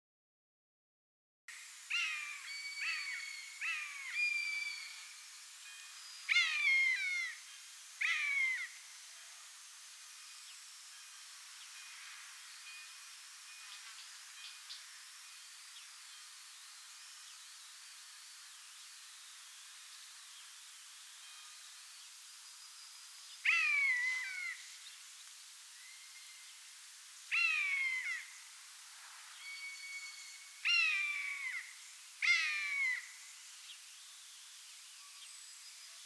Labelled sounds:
Common Buzzard (Buteo buteo)
- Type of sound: begging call, call, flight call
- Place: Hagenheimer Wald, Hofstetten, Landsberg (near Pürgen), Oberbayern, Bayern, Germany
- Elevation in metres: 650
- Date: 2015-07-19 20:02
- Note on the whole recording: As every year in Juli young Buzzards are to see and hear on the edges of the forest, between dawn and dust flying, crying and often restlessness changing their places